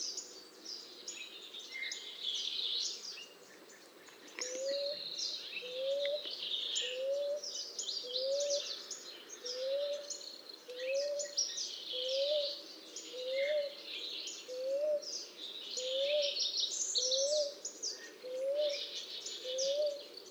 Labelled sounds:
Common Ground Dove (Columbina passerina)
- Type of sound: song